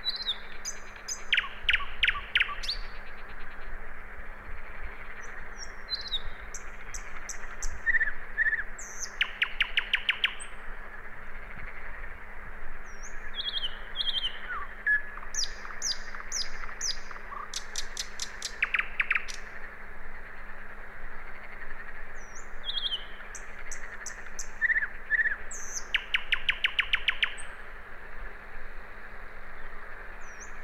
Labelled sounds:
Thrush Nightingale (Luscinia luscinia)
- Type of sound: song